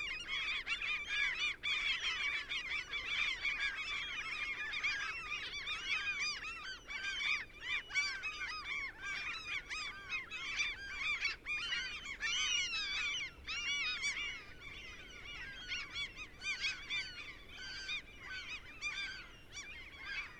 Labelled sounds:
Common Gull (Larus canus)
- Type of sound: flight call